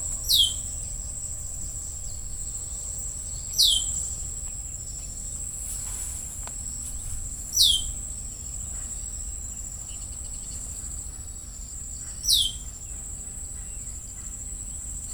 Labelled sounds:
Asian Glossy Starling (Aplonis panayensis)
- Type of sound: call
- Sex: male
- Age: adult
- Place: Peninsular Malaysia (near Banting), Selangor, Malaysia
- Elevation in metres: 0
- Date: 2020-10-10 10:00
- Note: Single bird perched on a bare branch